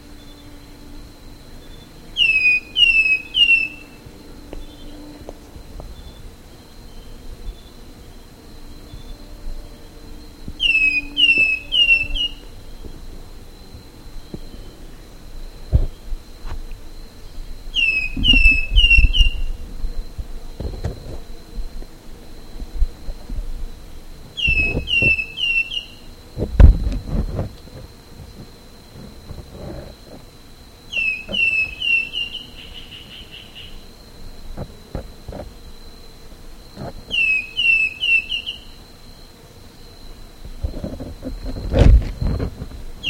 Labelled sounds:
Recurve-billed Bushbird (Clytoctantes alixii)
- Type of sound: song